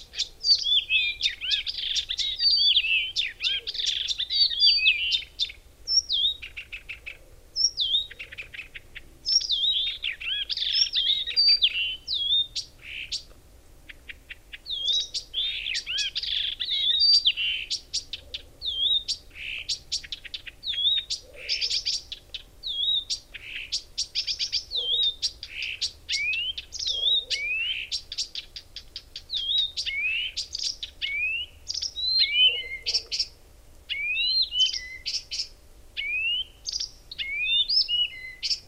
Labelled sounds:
Blyth's Reed Warbler (Acrocephalus dumetorum)